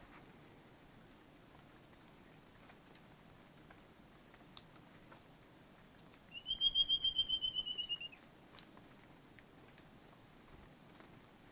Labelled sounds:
Slaty-crowned Antpitta (Grallaricula nana)
- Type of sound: song
- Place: Reserva Tapichalaca, Zamora-Chinchipe, Ecuador
- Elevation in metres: 2485
- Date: 2011-05-25 08:27
- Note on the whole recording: After playback. Distance to mic. 4m, seen in Chusquea bamboo 1.5m above ground. See XC101072 for natural song of this indiv prior to playback